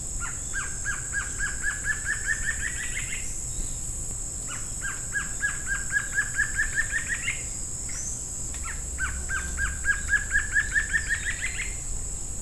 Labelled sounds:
Black-crested Antshrike (Sakesphorus canadensis)
- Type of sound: song
- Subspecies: intermedius
- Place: Aguazul, Casanare, Colombia
- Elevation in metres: 190
- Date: 2015-09-17 8:15